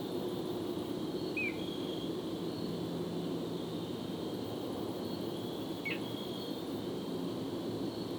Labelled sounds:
Rose-breasted Grosbeak (Pheucticus ludovicianus)
- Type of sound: nocturnal flight call
- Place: Elkins Park, PA, United States
- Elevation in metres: 60
- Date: 2023-09-28 02:05